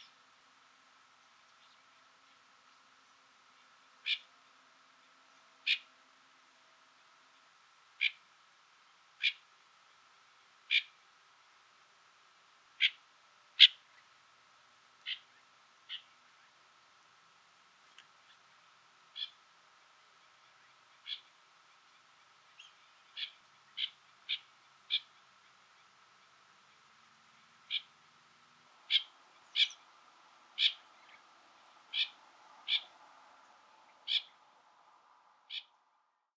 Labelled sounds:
African Reed Warbler (Acrocephalus baeticatus)
- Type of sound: call